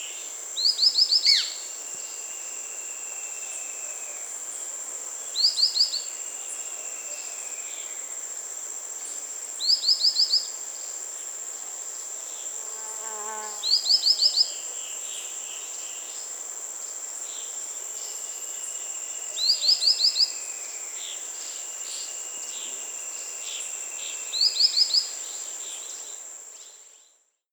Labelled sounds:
White-lored Tyrannulet (Ornithion inerme)
- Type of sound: song
- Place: Pico da Caboclo, Brazil
- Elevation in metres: 80
- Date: 2020-10-06 09:30